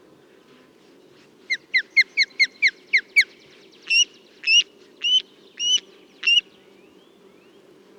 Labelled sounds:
Western Osprey (Pandion haliaetus)
- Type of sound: alarm call
- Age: adult
- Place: Seržu tīrelis, Valles pagasts, Latvia
- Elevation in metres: 50
- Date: 2009-06-18 09:07